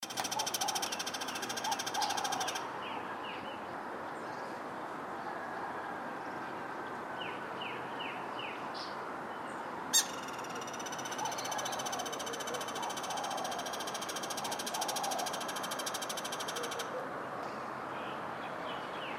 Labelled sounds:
Crested Barbet (Trachyphonus vaillantii)
- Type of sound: alarm call
- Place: Bronkhorstspruit (near Shere), Pretoria, Gauteng, South Africa
- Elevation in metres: 1400
- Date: 2017-12-19 07:00
- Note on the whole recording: The alarm call of the Crested Barbet recorded in a large suburban garden in the early morning in mid summer